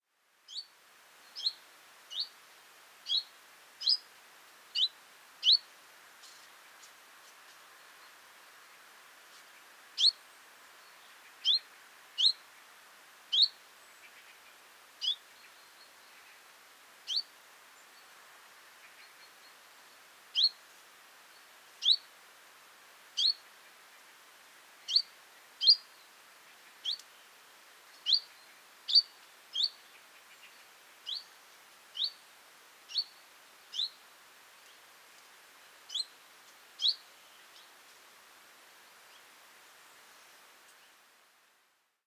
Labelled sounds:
Common Chiffchaff (Phylloscopus collybita)
- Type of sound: call
- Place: Vaibla Linnujaam (near Vaibla), Viljandi Parish, Viljandi maakond, Estonia
- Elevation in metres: 40
- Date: 2021-09-28 09:00